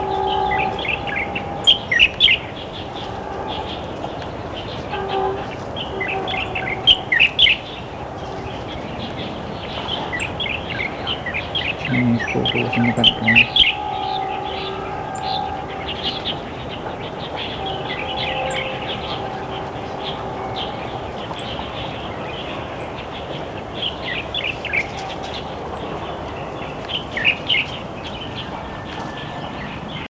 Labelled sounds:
Yellow-browed Bunting (Emberiza chrysophrys)
- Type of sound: call